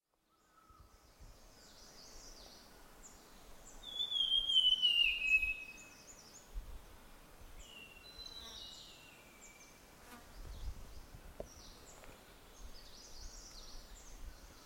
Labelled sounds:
Grey Sibia (Heterophasia gracilis)
- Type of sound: song
- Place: Mindat, Chin State, Myanmar
- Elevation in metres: 2600
- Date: 2016-04-01 10:30
- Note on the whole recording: Not seen; singing from high tree